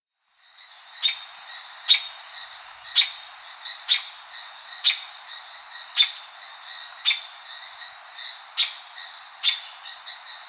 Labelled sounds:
Pale-legged Hornero (Furnarius leucopus)
- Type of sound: call
- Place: Amazon Manu Lodge, Madre de Dios, Peru
- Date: 2009-07-24 17:00
- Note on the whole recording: ID certainty 100%. (Archiv. tape 544 side A track 54 seq. A)